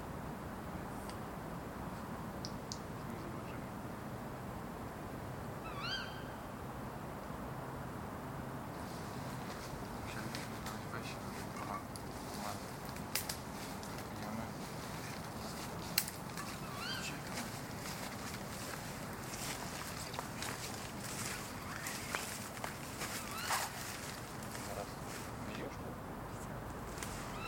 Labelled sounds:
Tawny Owl (Strix aluco)
- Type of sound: call